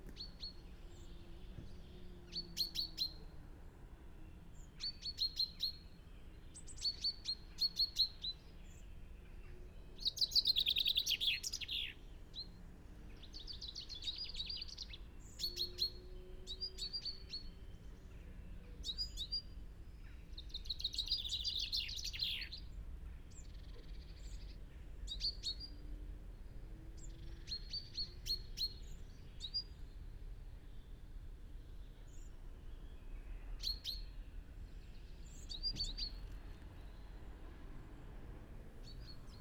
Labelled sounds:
Common Chaffinch (Fringilla coelebs)
- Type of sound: call, song
- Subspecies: coelebs
- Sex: male
- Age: adult
- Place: Ryedale District (near Helperthorpe), North Yorkshire, England, United Kingdom
- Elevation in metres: 80
- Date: 2024-02-13 07:30
- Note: Chaffinch call ... song ... not edited ... background noise